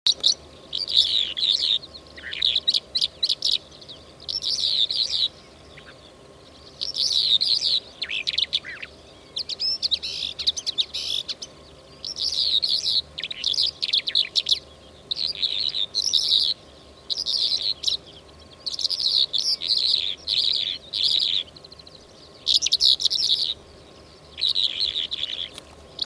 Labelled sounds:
Bimaculated Lark (Melanocorypha bimaculata)
- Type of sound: song
- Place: Narlıdere Köyü, Mut, Mersin, Turkey
- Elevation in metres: 1700
- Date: 2015-06-09 04:30